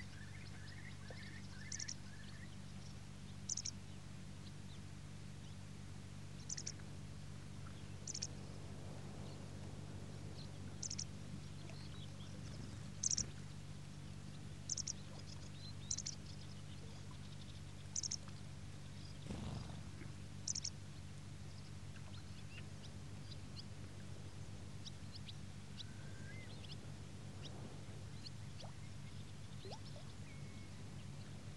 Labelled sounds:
White Wagtail (Motacilla alba)
- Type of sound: flight call